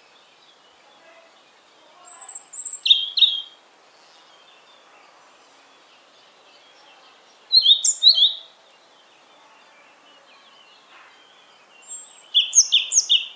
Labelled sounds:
European Robin (Erithacus rubecula)
- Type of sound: song